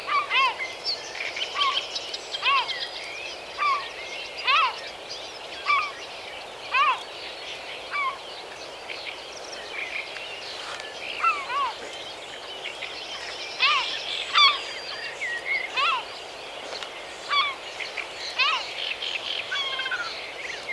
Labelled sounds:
Caspian Gull (Larus cachinnans)
- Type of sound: call, flight call
- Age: adult
- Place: Wartburgkreis (near Werra-Suhl-Tal), Kassel, Thüringen, Germany
- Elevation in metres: 220
- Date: 2022-06-01 07:00